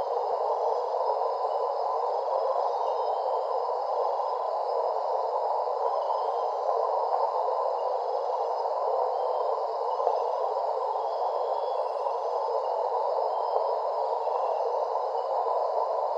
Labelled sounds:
Tawny-bellied Screech Owl (Megascops watsonii)